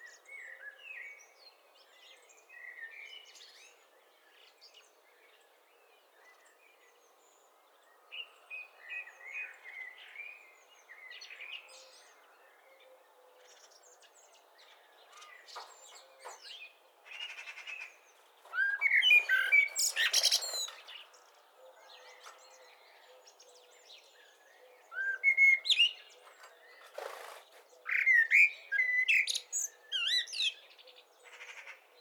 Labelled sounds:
Common Blackbird (Turdus merula)